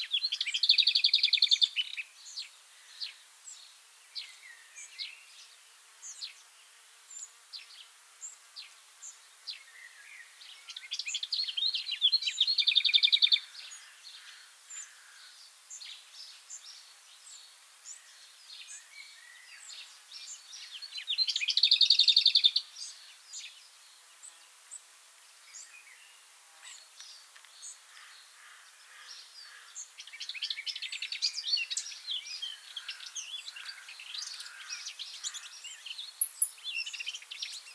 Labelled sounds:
Lesser Whitethroat (Curruca curruca)
- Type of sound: song